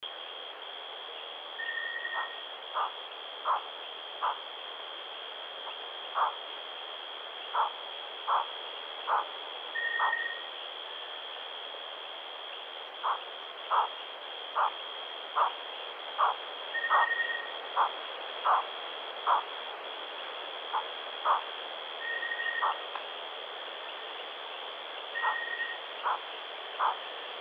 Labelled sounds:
Cebu Hawk-Owl (Ninox rumseyi)
- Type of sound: call
- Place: Nug-As Forest, Alcoy, Cebu, Central Visayas, Philippines
- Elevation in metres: 750
- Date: 2020-03-03 05:31